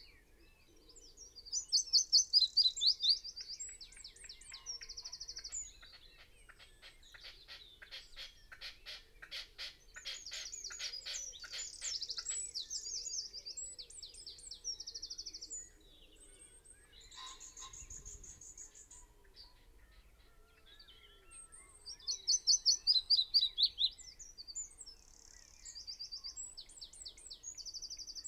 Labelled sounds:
Willow Warbler (Phylloscopus trochilus)
- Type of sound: song